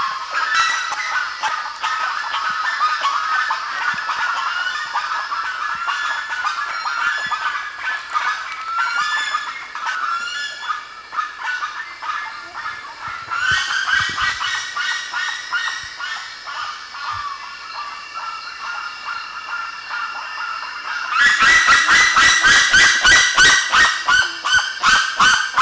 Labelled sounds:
Cauca Guan (Penelope perspicax)
- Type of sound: alarm call